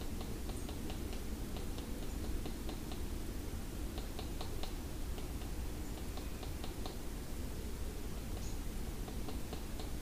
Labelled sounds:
Great Spotted Woodpecker (Dendrocopos major)
- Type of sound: drumming
- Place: Bourtange, Markegenotenweg (near Bourtange), Westerwolde, Groningen, Netherlands
- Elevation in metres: 0
- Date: 2022-08-03 06:19